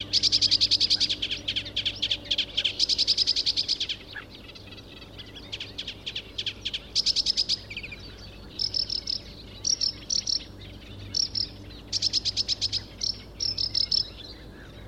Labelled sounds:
Sedge Warbler (Acrocephalus schoenobaenus)
- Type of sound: song
- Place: Sjöryd, Dättern, Västra Götalands län, Sweden
- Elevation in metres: 50
- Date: 2019-05-14 08:00